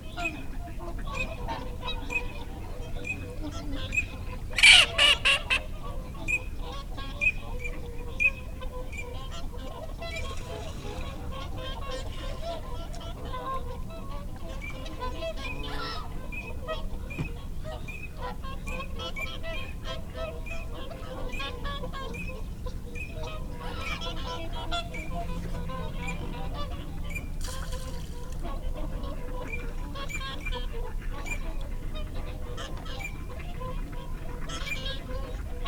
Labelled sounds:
Whooper Swan (Cygnus cygnus)